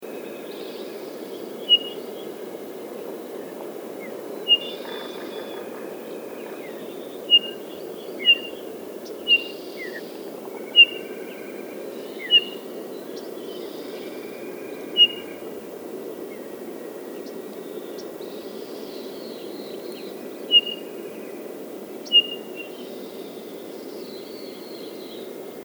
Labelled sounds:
Townsend's Solitaire (Myadestes townsendi)
- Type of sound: call
- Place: Mammoth Crater, Siskiyou County, California, United States
- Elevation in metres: 1500
- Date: 2015-04-21 06:53
- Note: Note that the calls of the WBNU in the background ID it as S. c. tenuissima